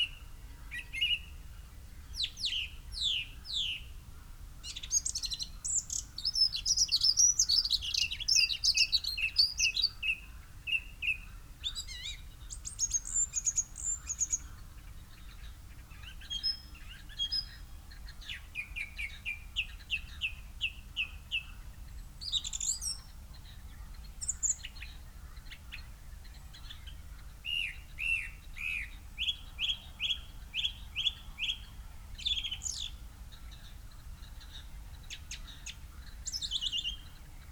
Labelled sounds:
Song Thrush (Turdus philomelos)
- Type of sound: song